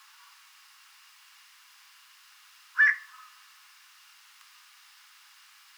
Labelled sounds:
Black-crowned Night Heron (Nycticorax nycticorax)
- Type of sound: flight call, nocturnal flight call
- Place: Aljarafe (near Sanlúcar la Mayor), Sevilla, Andalucía, Spain
- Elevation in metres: 140
- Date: 2023-06-13 02:20